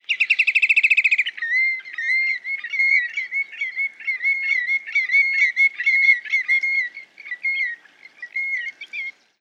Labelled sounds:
Marsh Sandpiper (Tringa stagnatilis)
- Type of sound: song
- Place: Lillskärsudden, Västerbottens län, Sweden
- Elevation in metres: 0
- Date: 2022-05-09 08:30